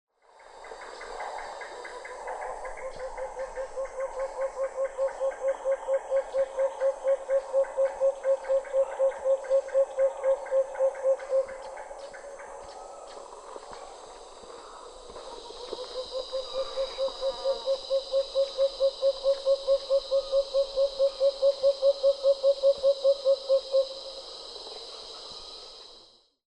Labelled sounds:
Hairy-breasted Barbet (Tricholaema hirsuta)